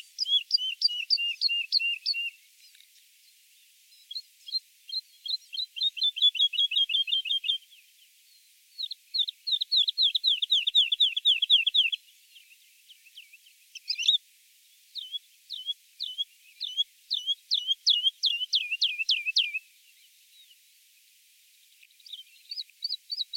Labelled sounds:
Woodlark (Lullula arborea)
- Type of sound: song